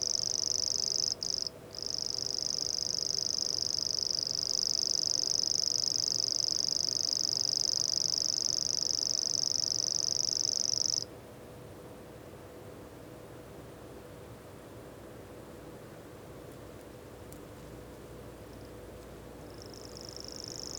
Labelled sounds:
Common Grasshopper Warbler (Locustella naevia)
- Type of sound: song